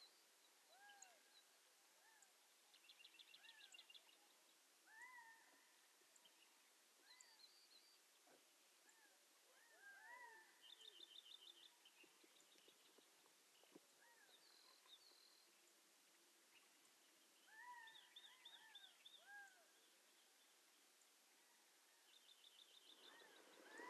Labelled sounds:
Ash-throated Flycatcher (Myiarchus cinerascens)